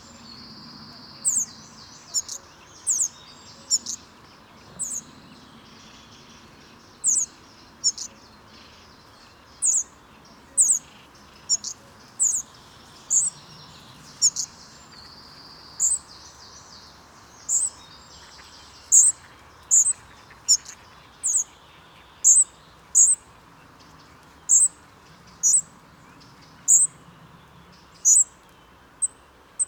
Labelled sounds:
Spotted Flycatcher (Muscicapa striata)
- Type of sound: song